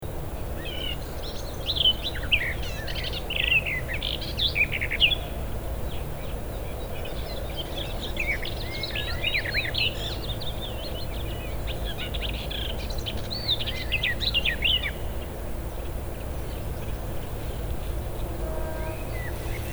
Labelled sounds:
Garden Warbler (Sylvia borin)
- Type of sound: song
- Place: Vogelplas Starrevaart, Leidschendam, ZH, Netherlands
- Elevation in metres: 0
- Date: 2010-06-05 16:45
- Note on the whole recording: singing at the edge of the lake.not seen